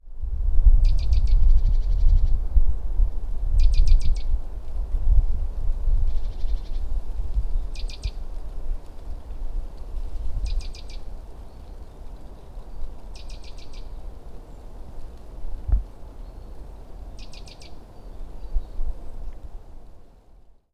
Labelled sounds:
Great Tit (Parus major)
- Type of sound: call, mimicry of Nuthatch (Sitta europaea)
- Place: Tychy, Tychy, śląskie, Poland
- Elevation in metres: 260
- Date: 2019-01-17 09:30
- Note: Mixed forest. ZOOM H1